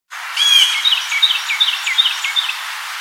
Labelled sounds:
Blue Jay (Cyanocitta cristata)
- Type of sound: call
- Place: Mercer Arboretum nature trails, Spring, Harris County, Texas, United States
- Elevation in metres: 30
- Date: 2015-12-22 12:30